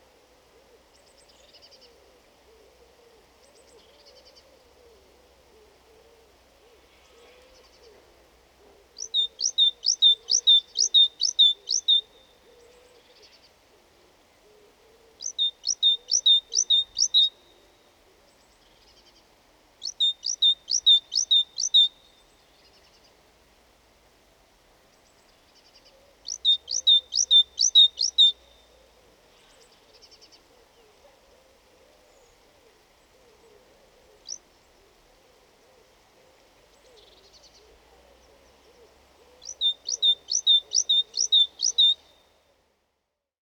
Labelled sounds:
Great Tit (Parus major)
- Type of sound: song